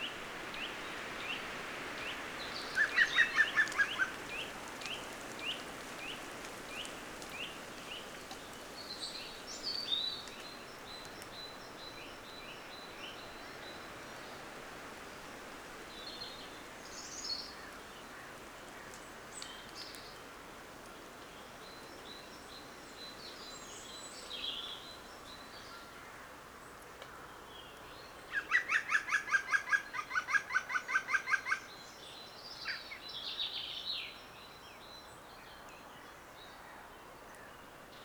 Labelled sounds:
European Green Woodpecker (Picus viridis)
- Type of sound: song